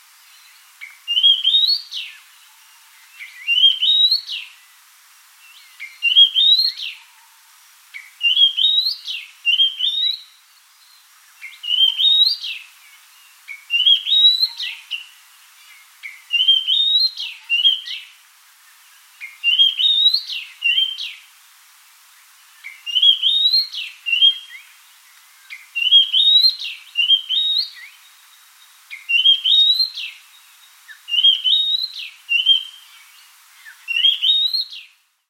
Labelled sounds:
White-browed Scrub Robin (Cercotrichas leucophrys)
- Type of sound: song